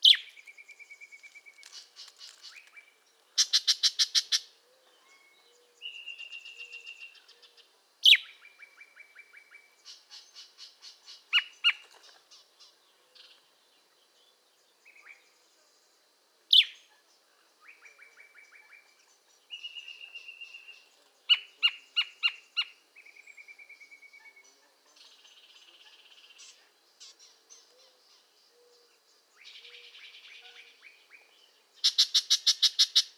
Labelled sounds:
Yellow-breasted Chat (Icteria virens)
- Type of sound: song